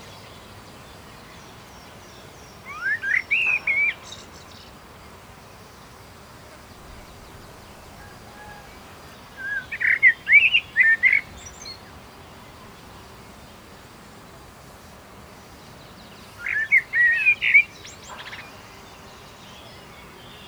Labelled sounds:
Common Blackbird (Turdus merula)
- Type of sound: song